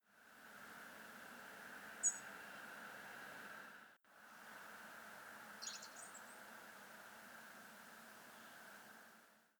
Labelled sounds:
European Robin (Erithacus rubecula)
- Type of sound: call, subsong
- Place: Tychy Hetmańska (near Tychy), Tychy, śląskie, Poland
- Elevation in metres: 260
- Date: 2019-12-14 06:30
- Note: Nocturnal recording in the city, in y garden, high pass filter 2500 Hz 6 dB, ZOOM H1n. Interval between calls shortened